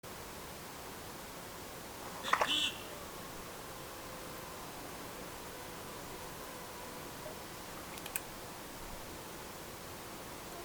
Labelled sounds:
Common Goldeneye (Bucephala clangula)
- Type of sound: song
- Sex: male
- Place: Momskiy Natsional'nyy Ulus, Sakha Republic, Russian Federation
- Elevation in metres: 500
- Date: 2021-06-13 09:00